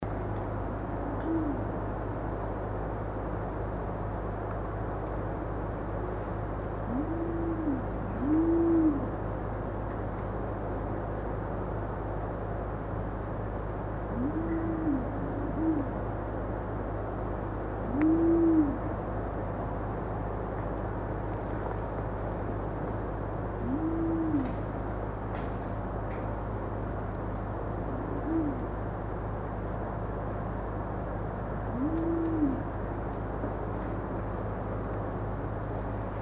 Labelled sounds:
Nicobar Pigeon (Caloenas nicobarica)
- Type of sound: call
- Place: trail to Had Lek, Ko Miang, Mu Ko Similan National Park, Andaman Sea, Thailand
- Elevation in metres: 30
- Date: 2012-12-20 08:43
- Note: Two unseen birds calling from forest floor. Several Nicobar Pigeons were nearby while recording this (with internal microphone of Edirol R09-HR)